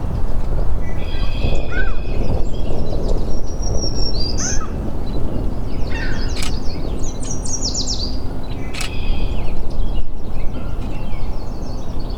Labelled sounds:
Black-throated Green Warbler (Setophaga virens)